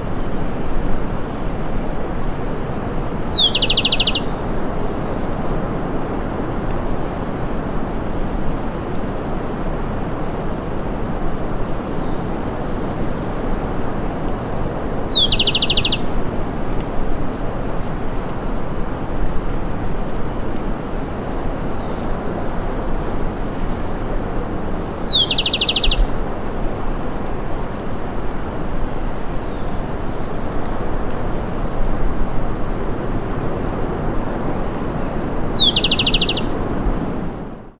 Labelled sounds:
Rufous-collared Sparrow (Zonotrichia capensis)
- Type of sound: song